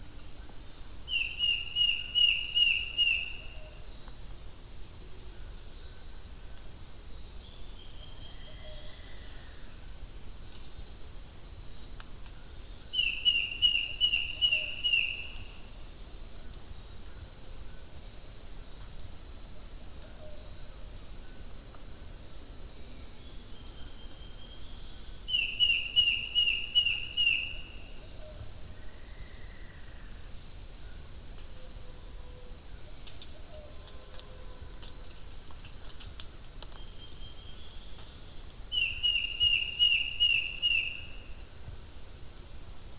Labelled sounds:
Black-headed Antbird (Percnostola rufifrons)
- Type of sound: song
- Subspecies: rufifrons
- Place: Iracema falls, Presidente Figueiredo, Amazonas, Brazil
- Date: 2006-07-17 07:00
- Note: ID certainty 100%. (Archiv. tape 391 side A track 19 seq. A)